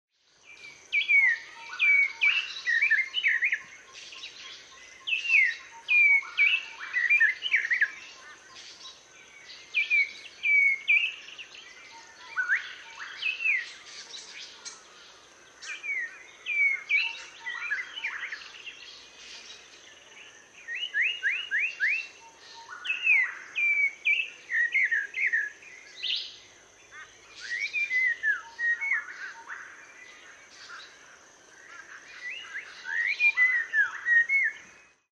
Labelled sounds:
Red-capped Robin-Chat (Cossypha natalensis)
- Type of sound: song
- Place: St Lucia area, Kwazulu-Natal, South Africa
- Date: 2014-11-01 17:00
- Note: Song with imitation of Emerald Cuckoo